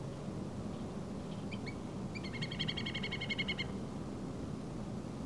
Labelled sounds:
Little Grebe (Tachybaptus ruficollis)
- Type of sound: nocturnal flight call
- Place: Marki, powiat wołomiński, mazowieckie, Poland
- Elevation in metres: 80
- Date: 2022-03-28 01:30